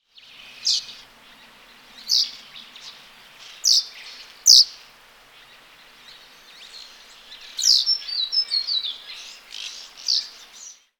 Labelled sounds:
Fairy Martin (Petrochelidon ariel)
- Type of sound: flight call
- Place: Genowlan Rd, Glen Alice, New South Wales, Australia
- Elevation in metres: 320
- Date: 2015-10-15 09:00